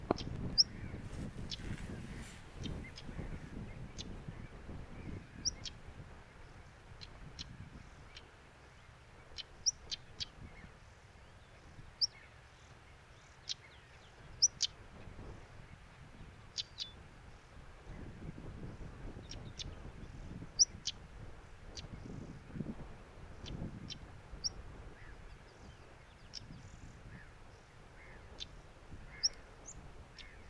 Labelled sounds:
European Stonechat (Saxicola rubicola)
- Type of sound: begging call, call
- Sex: male
- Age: adult
- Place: Hâble Ault (near Cayeux-sur-Mer), Somme, Hauts-de-France, France
- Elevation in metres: 0
- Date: 2021-05-12 09:00